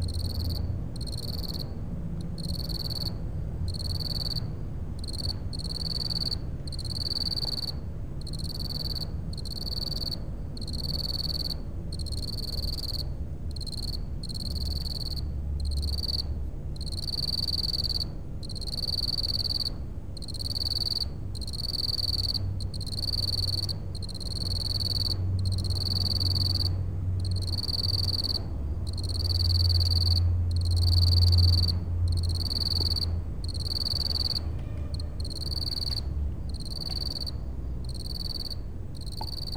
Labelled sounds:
Loxoblemmus parabolicus
- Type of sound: calling song
- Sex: male
- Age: adult
- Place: West Sumatra, Maninjau, Indonesia
- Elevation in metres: 500
- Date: 1995-03-19 21:30
- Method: studio recording
- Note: Filename: 0796loxo.wav; light: dawn; tape no.: SO2/95; filter: cut below 500 Hz; in Strumpf; Bel.; ab 195 rel. lange Sequenzen